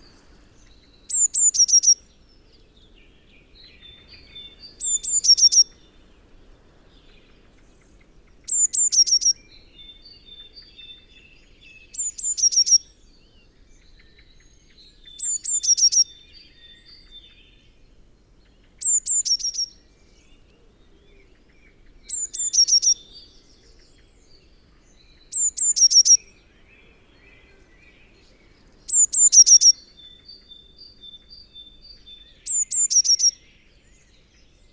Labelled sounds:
Eurasian Blue Tit (Cyanistes caeruleus)
- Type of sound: song